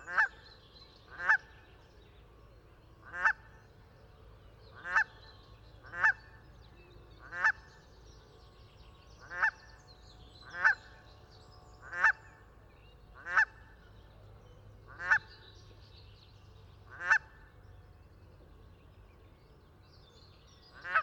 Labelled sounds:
Canada Goose (Branta canadensis)
- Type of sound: call